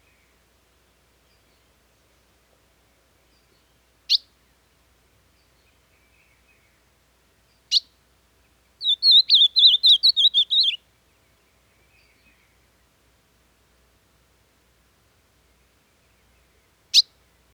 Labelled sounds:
Ultramarine Grosbeak (Cyanoloxia brissonii)